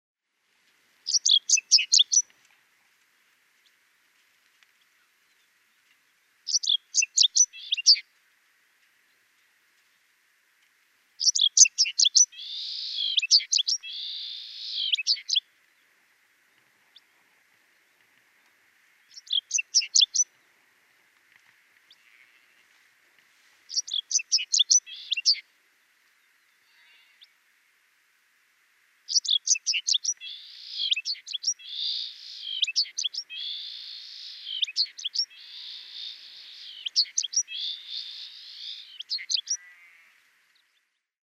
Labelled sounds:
Correndera Pipit (Anthus correndera)
- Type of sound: song
- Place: Pali Aike road, San Gregorio region, XII región, Chile
- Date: 2018-12-12 15:30